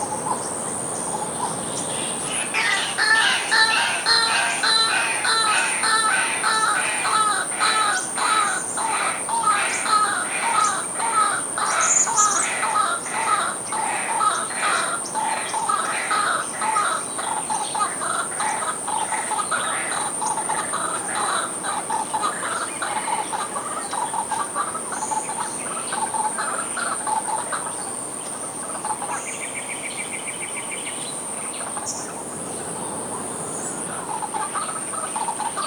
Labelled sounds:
White-breasted Waterhen (Amaurornis phoenicurus)
- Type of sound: song